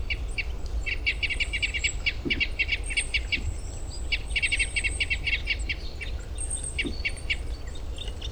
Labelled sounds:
Red Crossbill (Loxia curvirostra)
- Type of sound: call
- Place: Arrondissement de Dieppe (near Callengeville), Seine-Maritime, Normandy, France
- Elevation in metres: 220
- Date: 2023-12-15 09:01